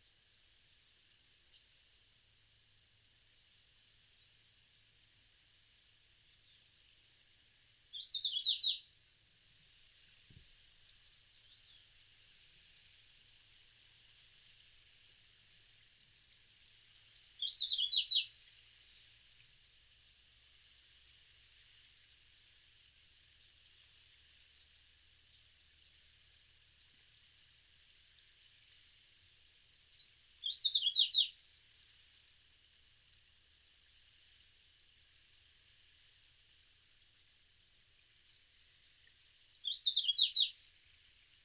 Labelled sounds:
Mangrove Warbler (Setophaga petechia)
- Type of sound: song